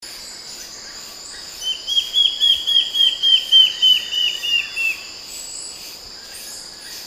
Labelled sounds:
Black-faced Antbird (Myrmoborus myotherinus)
- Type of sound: song
- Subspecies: myotherinus
- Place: Amazonia Lodge, Peru
- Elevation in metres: 500